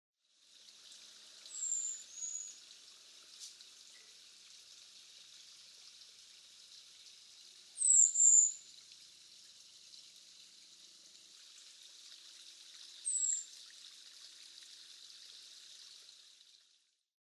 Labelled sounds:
Sri Lanka Whistling Thrush (Myophonus blighi)
- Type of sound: call
- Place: Nuwara Eliya area, Sri Lanka
- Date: 2016-03-23 17:30